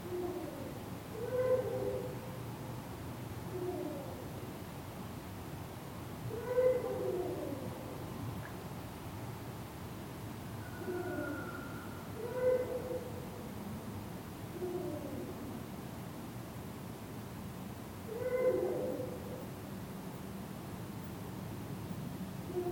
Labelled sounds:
Eurasian Eagle-Owl (Bubo bubo)
- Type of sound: begging call, song
- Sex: female, male
- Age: adult, juvenile
- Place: Kalmthout, Antwerpen, Vlaanderen, Belgium
- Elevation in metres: 20
- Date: 2020-08-30 02:00